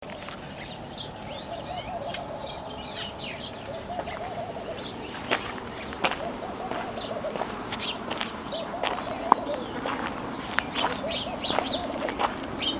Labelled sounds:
Laughing Dove (Spilopelia senegalensis)
- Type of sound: song
- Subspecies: ermanni
- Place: Karaulbazar District, Bukhara Province, Uzbekistan
- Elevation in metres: 220
- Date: 2014-05-08 05:00